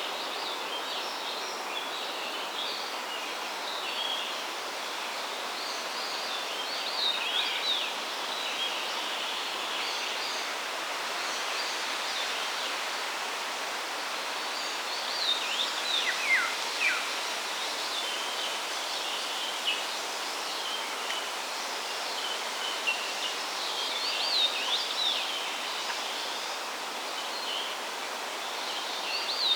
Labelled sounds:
Eurasian Golden Oriole (Oriolus oriolus)